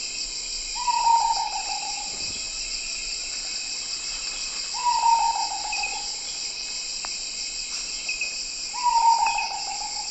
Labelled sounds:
Latham's Francolin (Peliperdix lathami)
- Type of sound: song
- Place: Nyamibe Forest (Bonkro), Ghana
- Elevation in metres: 280
- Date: 2018-02-11 15:00